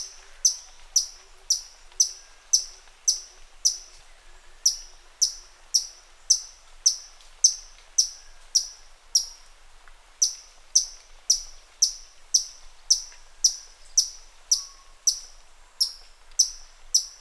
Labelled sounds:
Yellow-browed Tody-Flycatcher (Todirostrum chrysocrotaphum)